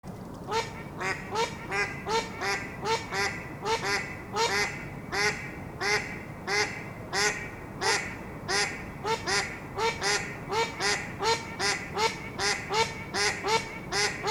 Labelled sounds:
Mallard (Anas platyrhynchos)
- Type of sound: call
- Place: Cheboksary, gorod Cheboksary, Chuvash Republic, Russian Federation
- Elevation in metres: 160
- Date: 2019-09-02 22:30